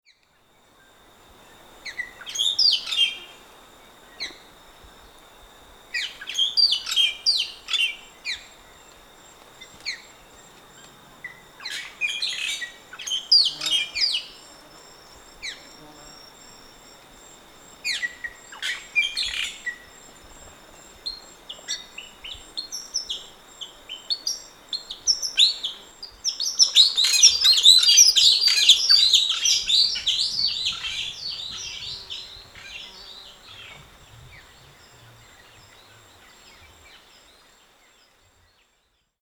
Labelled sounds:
Golden-tufted Mountain Grackle (Macroagelaius imthurni)
- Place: La Escalera, Sierra de Lema, Bolívar, Venezuela
- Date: 2010-11-30